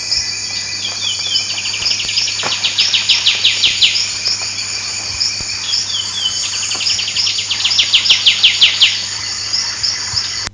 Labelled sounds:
Buff-rumped Warbler (Myiothlypis fulvicauda)
- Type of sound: song
- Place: Cocha Cashu Biological Station, Manu National Park, Peru
- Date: 2001-09-28